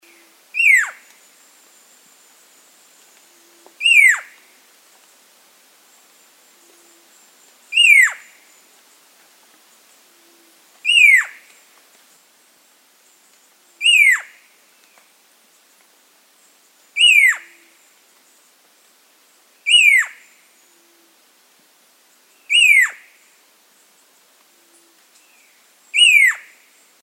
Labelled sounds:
Ocellated Tapaculo (Acropternis orthonyx)
- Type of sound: song
- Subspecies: infuscatus
- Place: Tandayapa Valley, Pichincha, Ecuador
- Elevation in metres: 2300
- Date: 2001-01-09 06:30